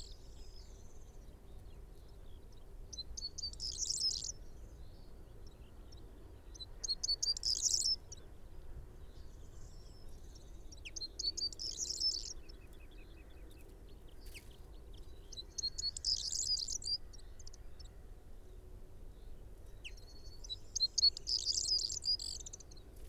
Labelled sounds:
Corn Bunting (Emberiza calandra)
- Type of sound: song